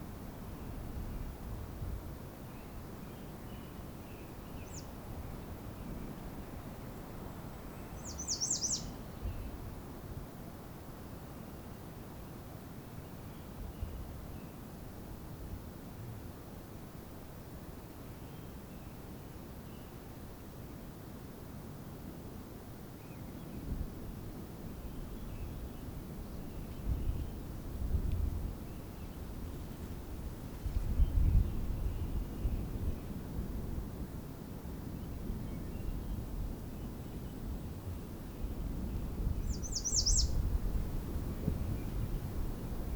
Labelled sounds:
American Redstart (Setophaga ruticilla)
- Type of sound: song